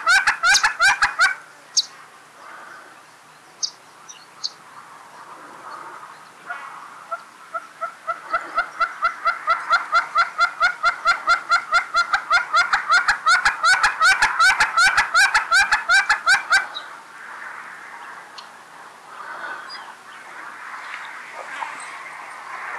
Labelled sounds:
Western Red-billed Hornbill (Tockus kempi)
- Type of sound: song